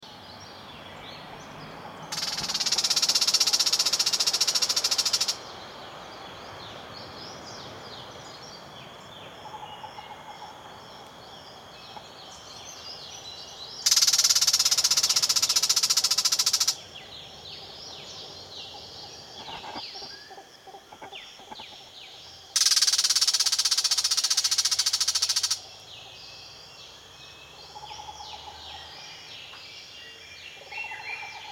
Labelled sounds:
Mackinnon's Shrike (Lanius mackinnoni)
- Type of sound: alarm call
- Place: Rondo Retreat (Lower garden), Kakamega Forest, Kenya
- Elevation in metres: 1600
- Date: 2016-11-15 06:10